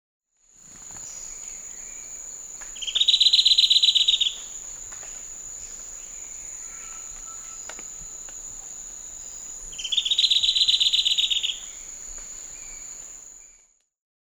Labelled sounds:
Scalloped Antbird (Myrmoderus ruficauda)
- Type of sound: song
- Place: Michelin, Igrapiuna, Bahia., Brazil
- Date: 2009-09-21 7:27